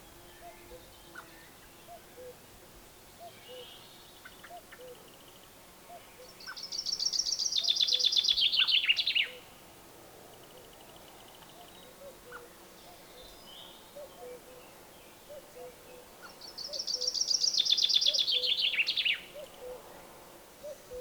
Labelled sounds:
Common Chaffinch (Fringilla coelebs)
- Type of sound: song